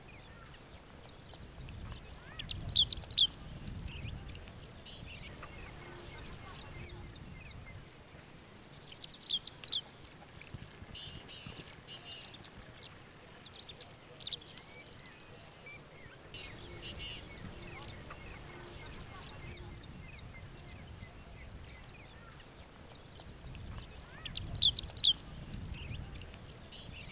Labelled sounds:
Rufous-fronted Prinia (Prinia buchanani)
- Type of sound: song
- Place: Lala-Naliya Grassland Reserve, Kutch, Gujarat (approx location), India
- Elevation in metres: 80
- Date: 2012-02-21 08:00
- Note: One in grasslands